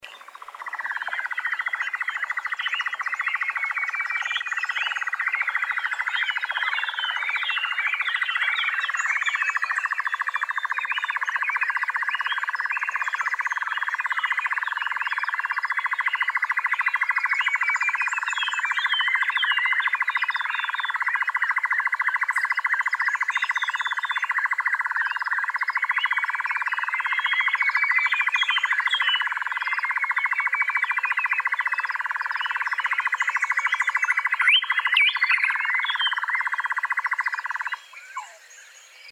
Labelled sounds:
Square-tailed Nightjar (Caprimulgus fossii)
- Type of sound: song
- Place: Queen Elizabeth National Park, Bushenyi, Western Region, Uganda
- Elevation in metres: 950
- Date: 2015-03-04 05:47
- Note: Habitat: garden, shrubland